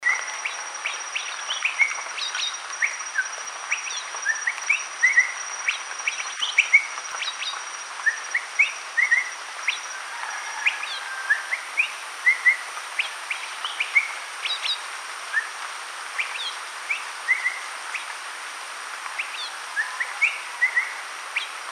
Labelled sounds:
Philippine Fairy-bluebird (Irena cyanogastra)
- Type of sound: song
- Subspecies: ellae
- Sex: male
- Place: Taft-Paranas Rd loop, Eastern Samar, Eastern Visayas, Philippines
- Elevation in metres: 130
- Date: 2020-02-18 10:47